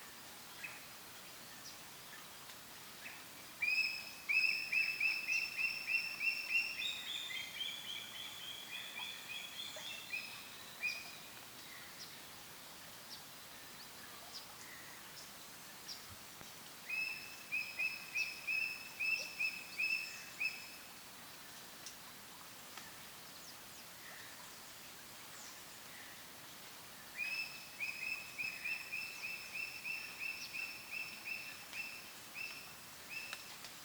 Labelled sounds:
Black Hawk-Eagle (Spizaetus tyrannus)